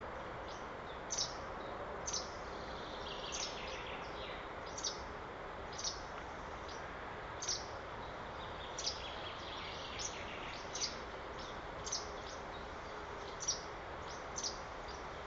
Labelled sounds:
White Wagtail (Motacilla alba)
- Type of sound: alarm call, call
- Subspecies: alba
- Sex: female, male
- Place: Cheboksary, gorod Cheboksary, Chuvashia, Russian Federation
- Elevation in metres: 170
- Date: 2013-06-11 13:00